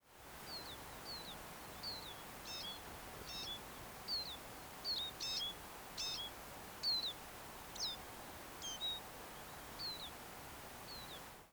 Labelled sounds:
Eurasian Siskin (Spinus spinus)
- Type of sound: call, flight call
- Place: Gäfner Höhe, Laterns, Vorarlberg, Austria
- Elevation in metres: 1800
- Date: 2021-10-20 08:45
- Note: mountain pass, 1790m asl, "DayMig", nice variations of flight call!